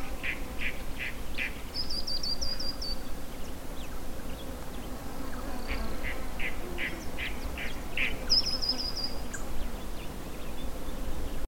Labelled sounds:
Chalk-browed Mockingbird (Mimus saturninus)
- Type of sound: song